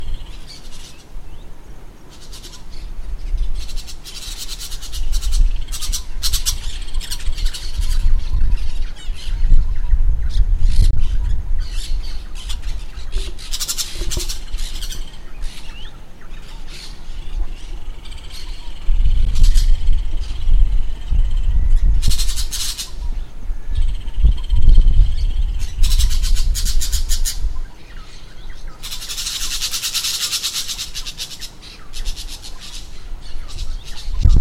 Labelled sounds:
Orange-chinned Parakeet (Brotogeris jugularis)
- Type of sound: song
- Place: Aparta hotel el Oasis, Taganga, Santa Marta, Magdalena, Colombia
- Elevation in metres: 70
- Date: 2017-01-02 06:00
- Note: A small flock of about 5 individuals flying around el oasis. This cut is a continuation of the cut XC380691, so red crowned woodpecker at background is the same individual. Recording distance was 5 meters